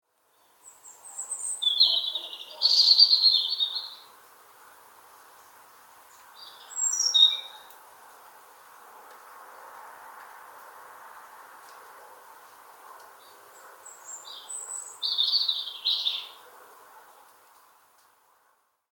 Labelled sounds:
European Robin (Erithacus rubecula)
- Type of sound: song
- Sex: male
- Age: adult
- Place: Tenões, Braga, Portugal
- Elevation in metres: 220
- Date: 2022-11-18 00:01